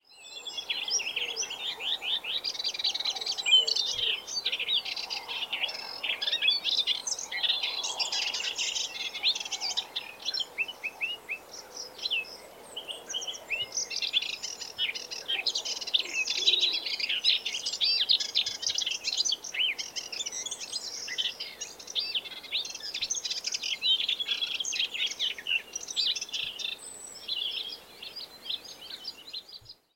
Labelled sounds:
Melodious Warbler (Hippolais polyglotta)
- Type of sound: song
- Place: Guerlédan, Côtes-d'Armor, Bretagne, France
- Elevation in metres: 130
- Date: 2021-05-02 09:30